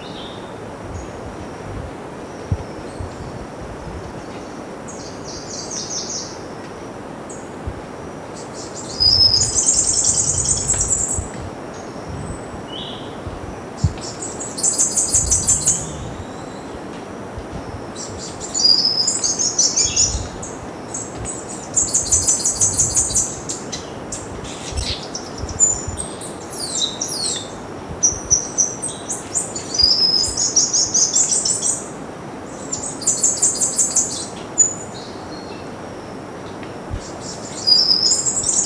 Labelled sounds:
Slate-colored Seedeater (Sporophila schistacea)
- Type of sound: song